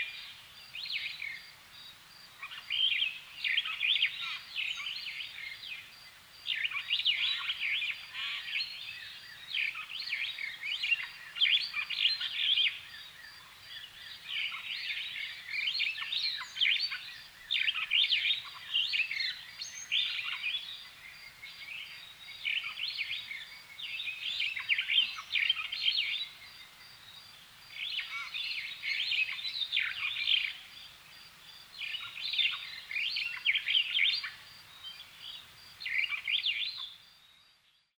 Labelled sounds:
Superb Starling (Lamprotornis superbus)
- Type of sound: call